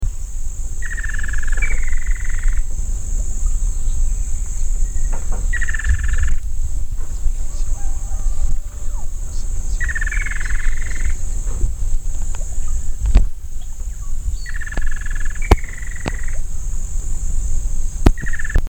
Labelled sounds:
Black-and-white Antbird (Myrmochanes hemileucus)
- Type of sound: song
- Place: River island near Yuturi, Napo river, Ecuador
- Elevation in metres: 200
- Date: 2003-12-04 9:30